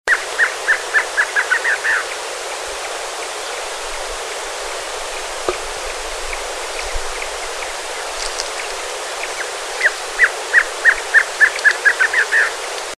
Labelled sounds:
Silvery-cheeked Antshrike (Sakesphorus cristatus)
- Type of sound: song
- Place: Trairi, Trairi, Ceara, Brazil
- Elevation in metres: 70
- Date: 2012-12-18 06:30
- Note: Lowcut at 500Hz and normalized at 0db